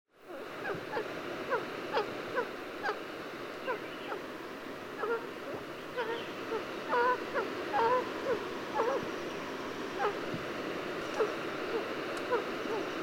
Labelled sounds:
Tibetan Eared Pheasant (Crossoptilon harmani)
- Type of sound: call
- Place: Monastery south of Lhasa, China
- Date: 2019-07-23 19:00